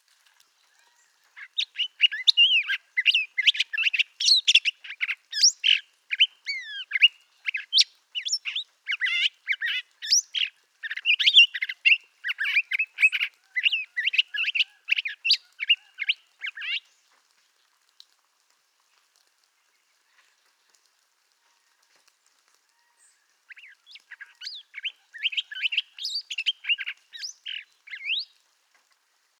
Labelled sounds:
Curve-billed Thrasher (Toxostoma curvirostre)
- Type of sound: song